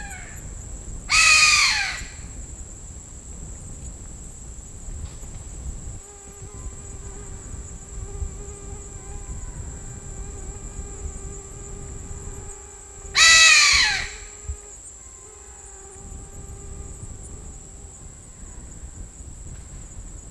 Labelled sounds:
Black Caracara (Daptrius ater)
- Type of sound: call